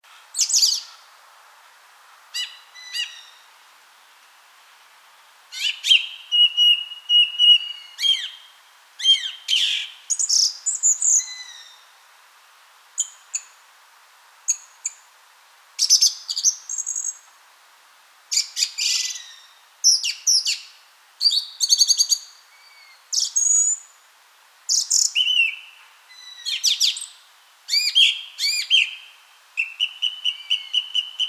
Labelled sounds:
Song Thrush (Turdus philomelos)
- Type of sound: song
- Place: D, NW, LEV, Opladen. Imbacher Weg, Garten und Gartenbrachen, Germany
- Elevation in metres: 21
- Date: 2019-06-06 22:50